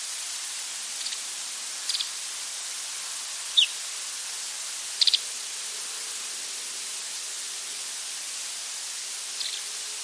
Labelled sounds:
Lapland Longspur (Calcarius lapponicus)
- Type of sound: flight call
- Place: Castricum, Castricum, Noord-Holland, Netherlands
- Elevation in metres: 10
- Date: 2016-11-12 08:15